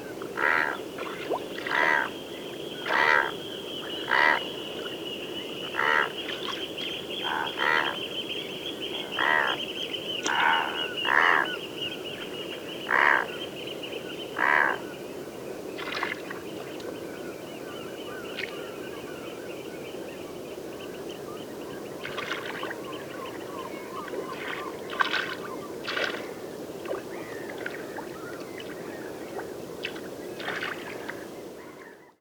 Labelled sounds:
Razorbill (Alca torda)
- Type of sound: call